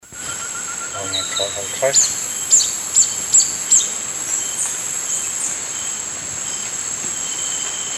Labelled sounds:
Yellow-margined Flatbill (Tolmomyias flavotectus)
- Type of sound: song
- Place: Esmeraldas: right bank Rio Santiago, above Estero Pote 7 km E Playa de Oro, Ecuador
- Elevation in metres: 330
- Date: 1999-10-22 10:00